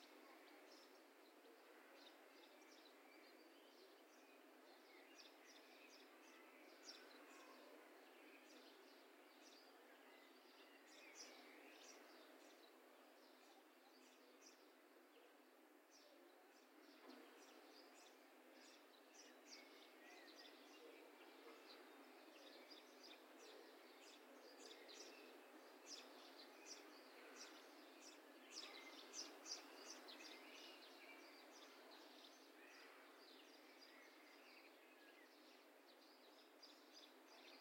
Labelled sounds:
House Sparrow (Passer domesticus)